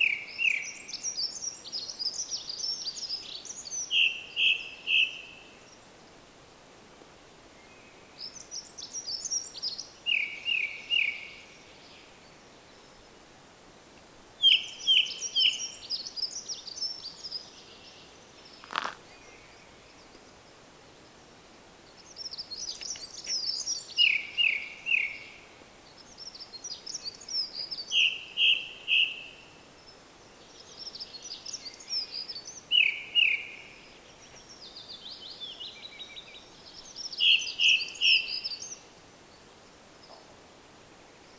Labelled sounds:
Ring Ouzel (Turdus torquatus)
- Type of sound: song